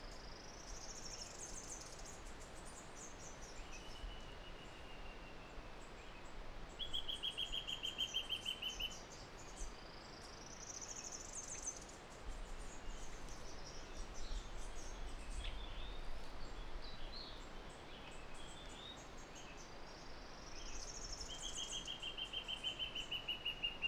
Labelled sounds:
Western Fire-eye (Pyriglena maura)
- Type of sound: song
- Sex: male
- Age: adult
- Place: Sendero PRN Paramo de Miraflores - Garzon, Huila, Colombia
- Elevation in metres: 1900
- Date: 2023-01-14 09:00